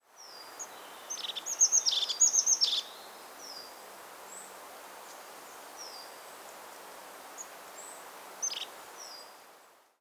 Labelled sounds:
European Crested Tit (Lophophanes cristatus)
- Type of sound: song
- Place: Fridefont, Cantal, Auvergne Rhône-Alpes, France
- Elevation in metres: 800
- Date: 2016-03-21 17:30